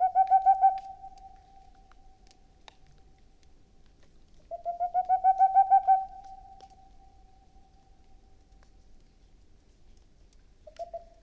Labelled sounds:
Boreal Owl (Aegolius funereus)
- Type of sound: song